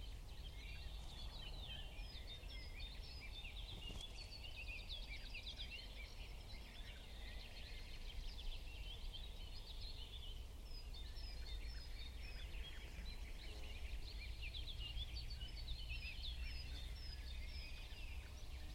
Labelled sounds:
Red-backed Shrike (Lanius collurio)